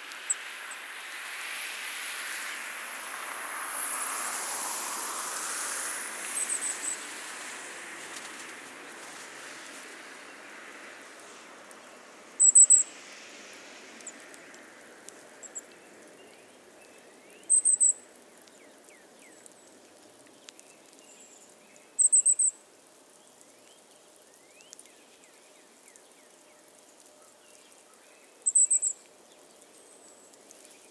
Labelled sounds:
Golden-crowned Kinglet (Regulus satrapa)
- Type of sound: call